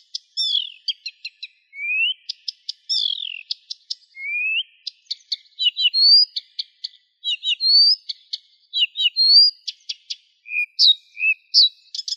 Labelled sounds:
Blyth's Reed Warbler (Acrocephalus dumetorum)
- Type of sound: song